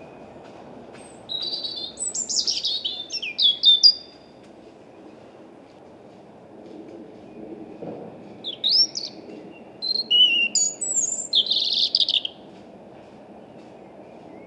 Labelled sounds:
European Robin (Erithacus rubecula)
- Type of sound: song